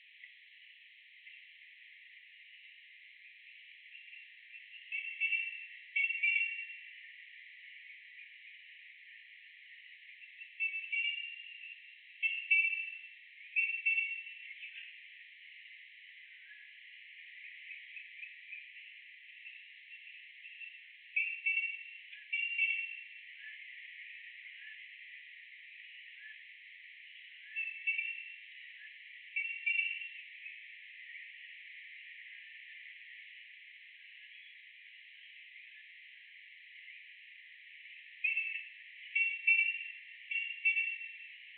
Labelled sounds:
Greater Racket-tailed Drongo (Dicrurus paradiseus)
- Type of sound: song